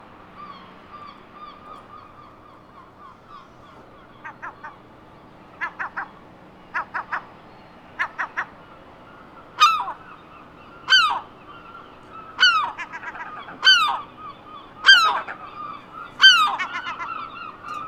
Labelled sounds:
European Herring Gull (Larus argentatus)
- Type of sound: call, song
- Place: Arrondissement de Quimper (near Penmarc'h), Finistère, Bretagne, France
- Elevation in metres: 0
- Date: 2022-07-16 18:00
- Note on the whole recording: In the fishing port of Saint-Guénolé in Britain